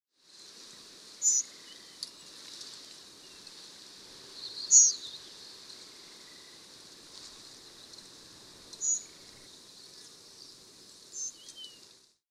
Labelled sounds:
African Grey Flycatcher (Melaenornis microrhynchus)
- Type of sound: call
- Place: Awash National Park, Ethiopia
- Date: 2015-12-05 14:00